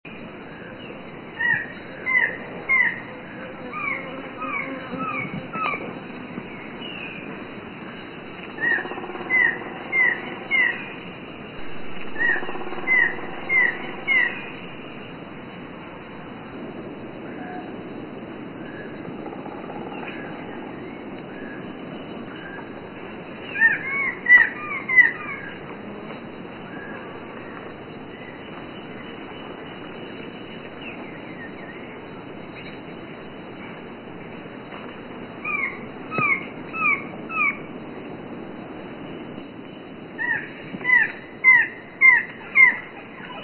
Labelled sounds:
Uniform Antshrike (Thamnophilus unicolor)